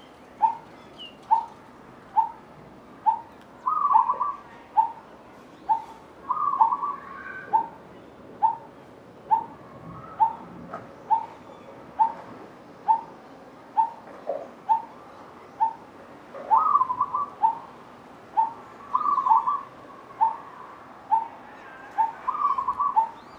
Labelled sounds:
Coppersmith Barbet (Psilopogon haemacephalus)
- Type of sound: song